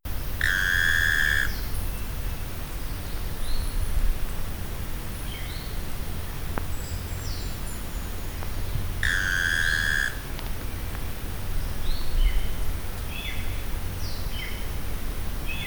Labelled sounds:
Southern Bentbill (Oncostoma olivaceum)
- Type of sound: song
- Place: Pipeline Road, Soberania National Park, Panama
- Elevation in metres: 70
- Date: 2017-04-07 10:42
- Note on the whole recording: This species' buzzy song